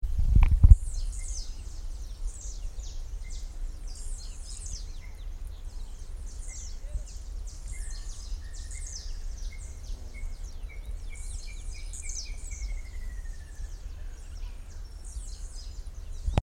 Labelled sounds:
Small-billed Tinamou (Crypturellus parvirostris)
- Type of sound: call
- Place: Iporá, State of Goiás, Brazil
- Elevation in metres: 600
- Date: 2014-12-30 07:08
- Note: The specimen was recorded at IF Goiano school farm. I thank Iago Bueno Magalhães and Ruan Henrique Silveira Martins for the help during fieldwork